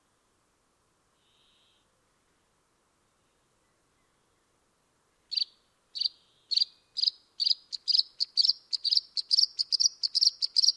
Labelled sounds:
Bluethroat (Luscinia svecica)
- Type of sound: song